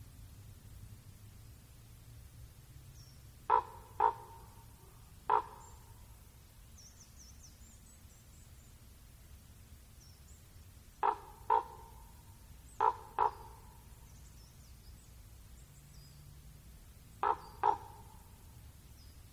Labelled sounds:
Northern Raven (Corvus corax)
- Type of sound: call